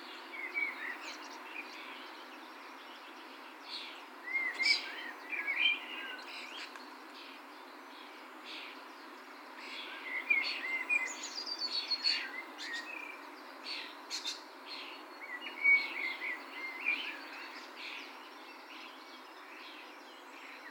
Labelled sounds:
Common Blackbird (Turdus merula)